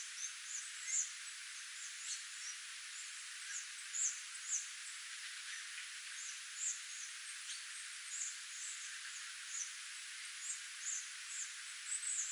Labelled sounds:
Hawfinch (Coccothraustes coccothraustes)
- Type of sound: call